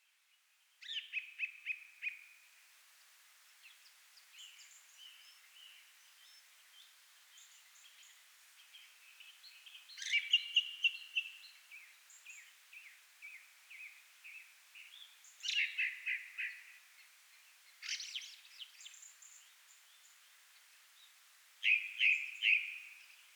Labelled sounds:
Ring Ouzel (Turdus torquatus)
- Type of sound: song
- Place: Bieszczadzki NP, Powiat bieszczadzki, Podkarpackie, Poland
- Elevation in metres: 700
- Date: 2020-04-27 12:45